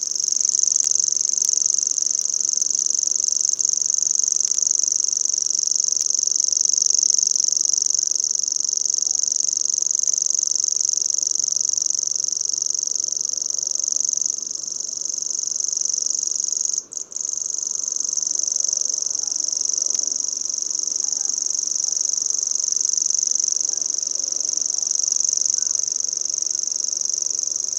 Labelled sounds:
Common Grasshopper Warbler (Locustella naevia)
- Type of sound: song
- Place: Uppsala, Uppsala, Uppsala län, Sweden
- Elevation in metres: 10